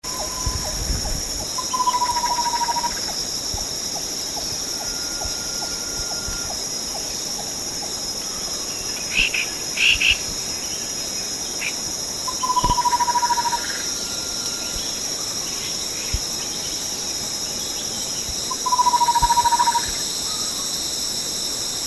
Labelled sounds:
Grey-hooded Babbler (Cyanoderma bicolor)
- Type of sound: call, song
- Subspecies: bicolor
- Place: Borneo Rainforest Lodge, Danum Valley, Sabah, Borneo, Malaysia
- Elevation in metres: 300
- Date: 2009-08-10